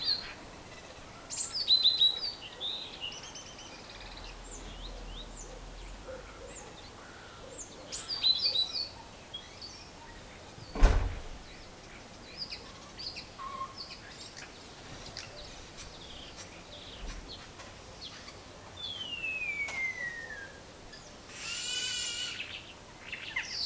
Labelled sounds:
Common Starling (Sturnus vulgaris)